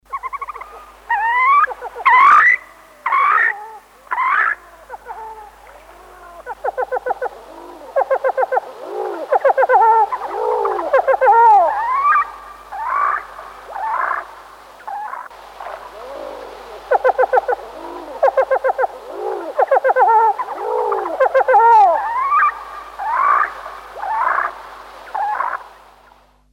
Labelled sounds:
Giant Coot (Fulica gigantea)
- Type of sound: song
- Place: PN Lauca-Lago Chungara, I Region, Chile